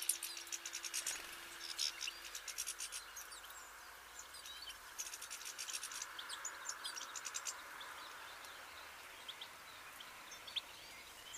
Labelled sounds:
European Goldfinch (Carduelis carduelis)